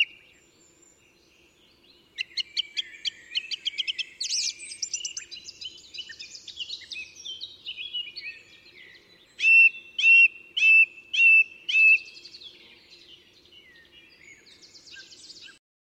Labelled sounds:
Song Thrush (Turdus philomelos)
- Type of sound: song